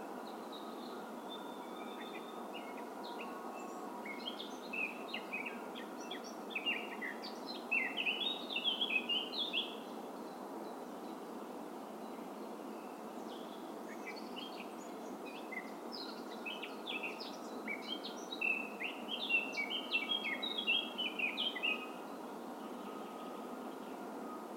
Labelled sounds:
Eurasian Blackcap (Sylvia atricapilla)
- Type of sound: song